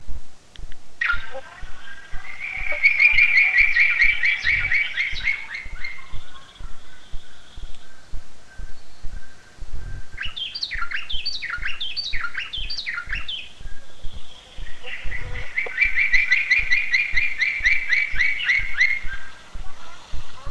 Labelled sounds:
Buff-throated Woodcreeper (Xiphorhynchus guttatus)
- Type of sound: song
- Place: Caura - Las Trincheras, Venezuela
- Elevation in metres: 150